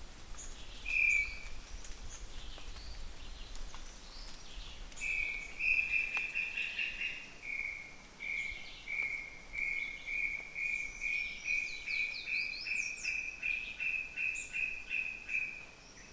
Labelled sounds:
Brown Tinamou (Crypturellus obsoletus)
- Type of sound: song